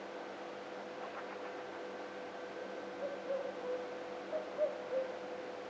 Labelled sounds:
Common Cuckoo (Cuculus canorus)
- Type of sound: nocturnal flight call
- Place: Augan, Morbihan, Bretagne, France
- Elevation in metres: 90
- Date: 2020-04-04 23:30